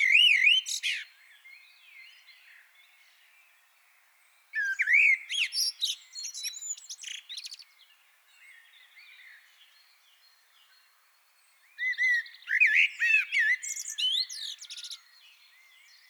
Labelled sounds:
Common Blackbird (Turdus merula)
- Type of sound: dawn song